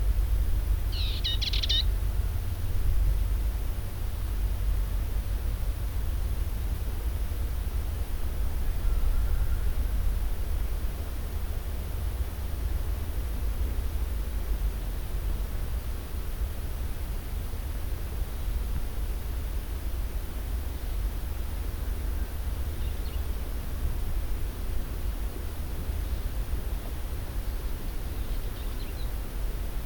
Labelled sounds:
Dartford Warbler (Curruca undata)
- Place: Sentiero per Filicudi Siccagni (near Filicudi Porto), Provincia di Messina, Sicilia, Italy
- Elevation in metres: 440
- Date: 2021-07-14 07:35